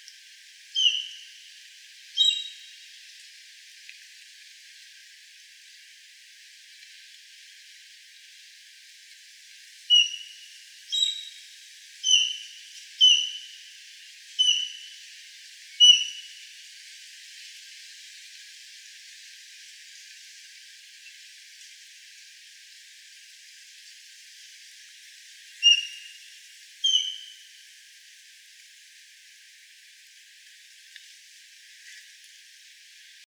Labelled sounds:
Black-and-white Hawk-Eagle (Spizaetus melanoleucus)
- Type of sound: song